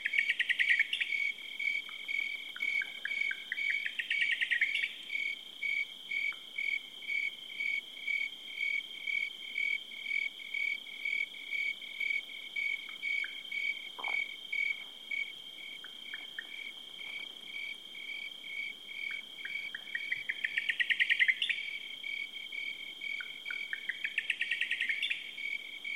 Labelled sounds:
Buff-collared Nightjar (Antrostomus ridgwayi)
- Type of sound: song